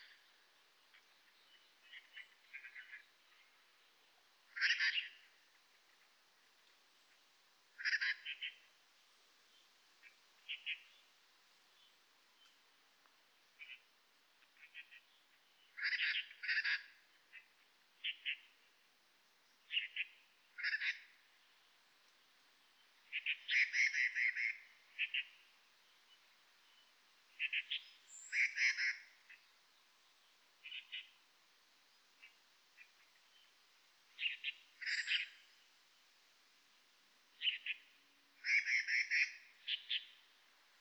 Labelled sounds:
Grey Treepie (Dendrocitta formosae)
- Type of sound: call